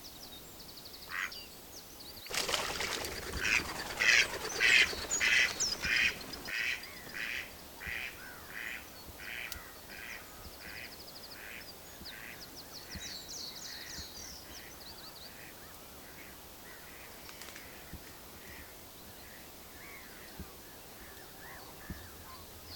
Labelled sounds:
Mallard (Anas platyrhynchos)